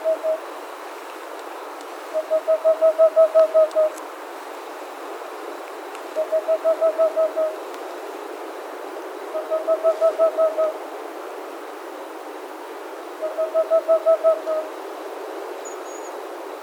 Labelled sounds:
Whiskered Screech Owl (Megascops trichopsis)